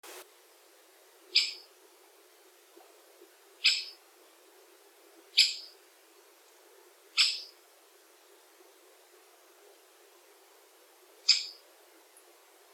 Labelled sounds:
Great Spotted Woodpecker (Dendrocopos major)
- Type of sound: alarm call
- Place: Augsburg, Siebenbrunn-Süd north, Germany
- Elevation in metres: 500
- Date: 2017-10-15 16:30